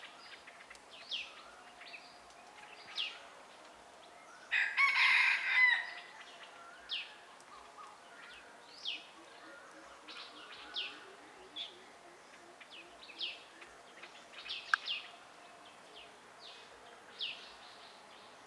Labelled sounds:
Red Junglefowl (Gallus gallus)
- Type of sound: call, song
- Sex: male
- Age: adult
- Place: Cha-am Forest Park, Thailand
- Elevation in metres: 10
- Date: 2023-02-05 09:37